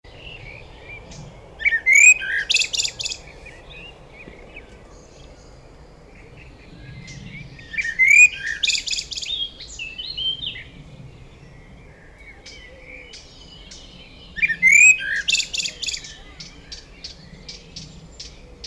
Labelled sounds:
Common Blackbird (Turdus merula)
- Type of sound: song
- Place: Corte Franca, Provincia di Brescia, Lombardy, Italy
- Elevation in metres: 190
- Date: 2016-04-08 19:45